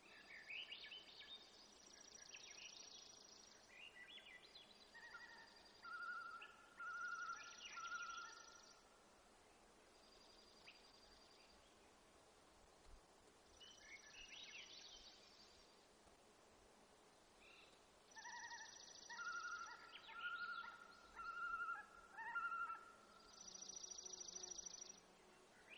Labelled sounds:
Common Loon (Gavia immer)
- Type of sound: call